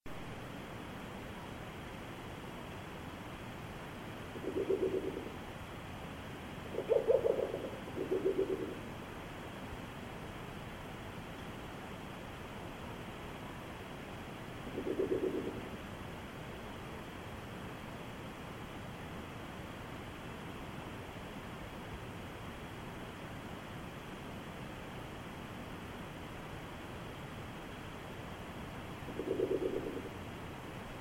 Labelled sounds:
Tawny-browed Owl (Pulsatrix koeniswaldiana)
- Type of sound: song
- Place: Ilhabela, São Paulo, Brazil
- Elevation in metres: 190
- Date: 2013-07-23 01:00